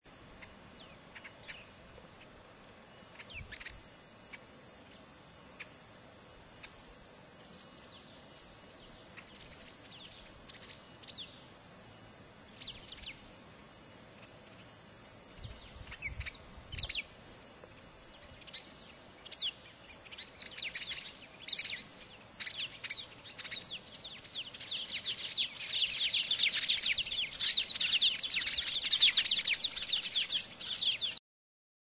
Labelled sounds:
Brown-and-yellow Marshbird (Pseudoleistes virescens)
- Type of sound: call
- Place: near Minas, Lavalleja, Uruguay
- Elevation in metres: 00